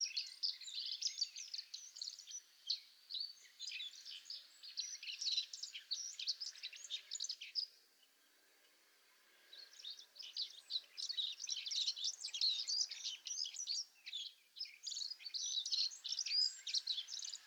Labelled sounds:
Black-faced Bunting (Emberiza spodocephala)
- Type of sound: subsong
- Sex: male
- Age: adult
- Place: Cape Nanhui, China
- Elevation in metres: 0
- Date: 2023-04-20 05:49